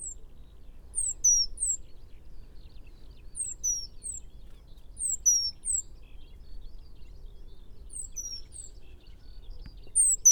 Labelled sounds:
Great Tit (Parus major)
- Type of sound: call
- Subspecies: newtoni
- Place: Ryedale District (near West Heslerton), North Yorkshire, England, United Kingdom
- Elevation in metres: 170
- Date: 2018-03-28 07:07